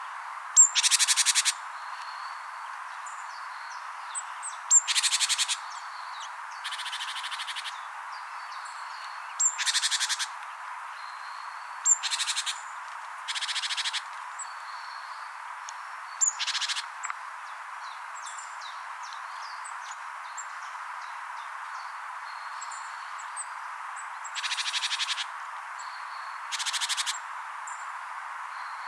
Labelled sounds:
Great Tit (Parus major)
- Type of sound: scolding